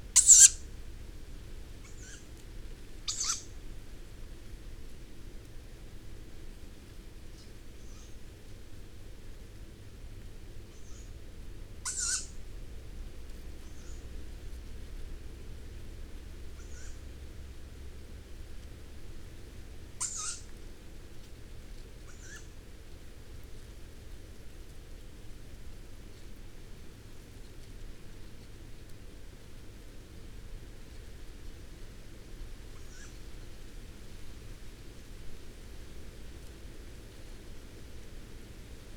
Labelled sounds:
Tawny Owl (Strix aluco)
- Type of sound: call